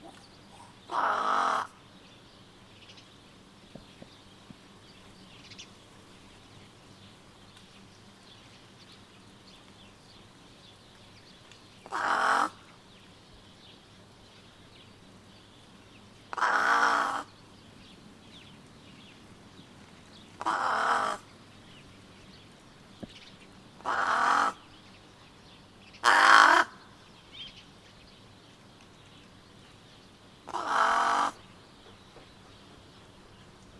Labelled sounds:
Brown-necked Raven (Corvus ruficollis)
- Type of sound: call, song
- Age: adult
- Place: Dhofar Governorate, Oman
- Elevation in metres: 160
- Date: 2023-10-28 13:00
- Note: Display call perched on a acacia. Not edited sound recording